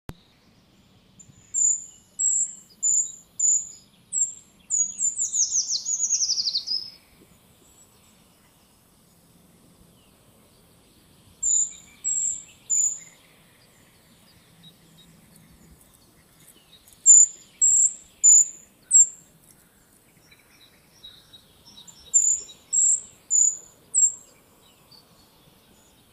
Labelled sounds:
Eurasian Treecreeper (Certhia familiaris)
- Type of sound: call, song
- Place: Oder-Spree (near Tauche), Brandenburg, Germany
- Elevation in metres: 70
- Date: 2016-04-23 05:25